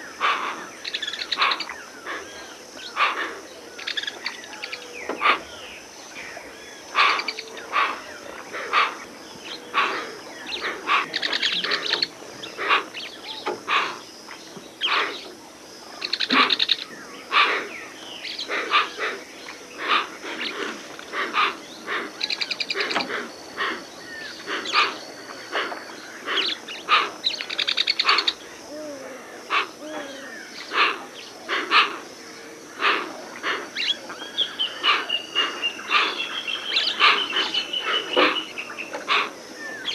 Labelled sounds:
Hoatzin (Opisthocomus hoazin)
- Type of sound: call